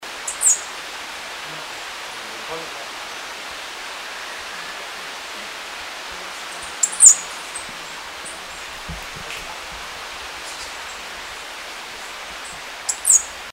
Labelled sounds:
Black-cheeked Warbler (Basileuterus melanogenys)
- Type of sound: call
- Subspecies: melanogenys
- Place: Sevegre Lodge, San Gerardo de Dota, Costa Rica
- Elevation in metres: 1700
- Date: 2012-07-01
- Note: with a group of Common Bush Tanagers moving through mid canopy